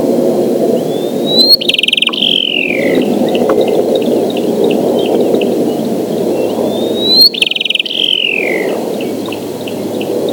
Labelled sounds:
African Rock Pipit (Anthus crenatus)
- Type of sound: song